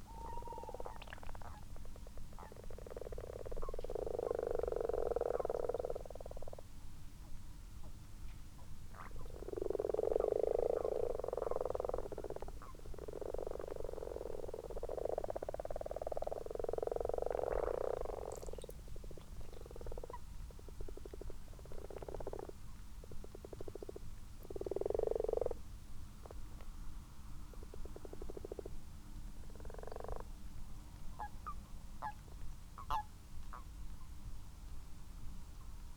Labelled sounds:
Common Frog (Rana temporaria)
- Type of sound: advertisement call